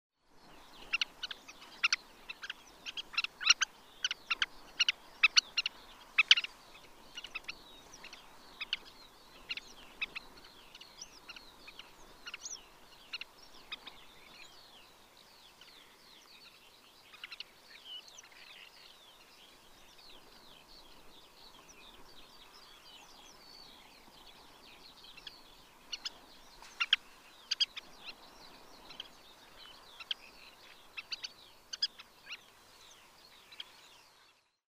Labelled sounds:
Black-winged Pratincole (Glareola nordmanni)
- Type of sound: call
- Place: Maishukur, Kazakhstan
- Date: 2023-05-29 09:00